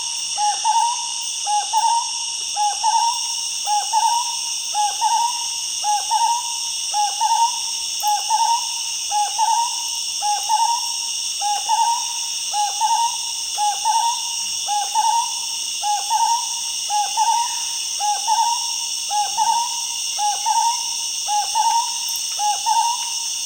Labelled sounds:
Starred Wood Quail (Odontophorus stellatus)
- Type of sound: song